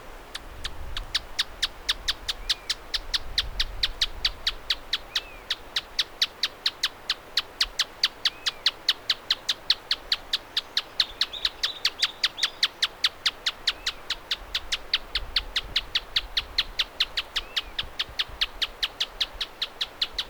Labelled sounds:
Ochre-flanked Tapaculo (Eugralla paradoxa)
- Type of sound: call
- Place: Curacautín, Malleco, Araucanía, Chile
- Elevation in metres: 900
- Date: 2019-11-26 16:00
- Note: in the thick bushes